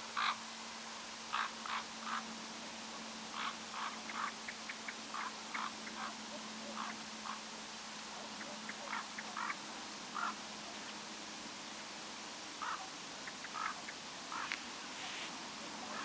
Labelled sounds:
Northern Raven (Corvus corax)